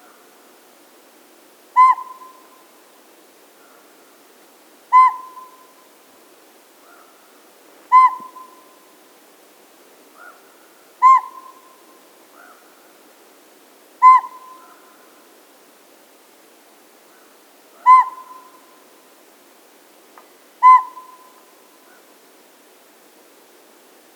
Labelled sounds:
Northern Pygmy Owl (Glaucidium californicum)
- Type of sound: call